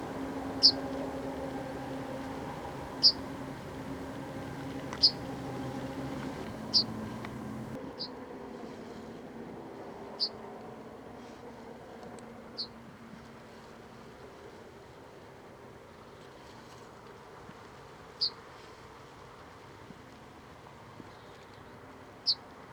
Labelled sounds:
Yellowhammer (Emberiza citrinella)
- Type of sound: buzz, call
- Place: Moisson, Yvelines, Île-de-France, France
- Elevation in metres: 30
- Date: 2018-11-24 09:00